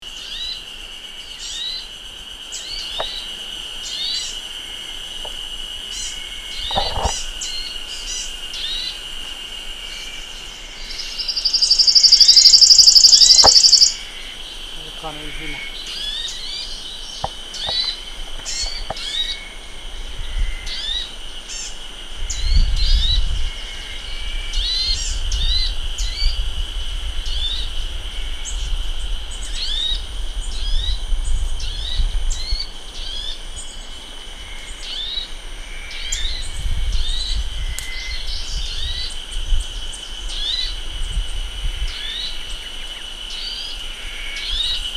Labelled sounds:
Emei Leaf Warbler (Phylloscopus emeiensis)
- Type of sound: song
- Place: Parrotbill Hike Tang Jia He Reserve, Sichuan, China
- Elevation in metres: 2100
- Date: 2014-06-01 10:30
- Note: At lower part of hike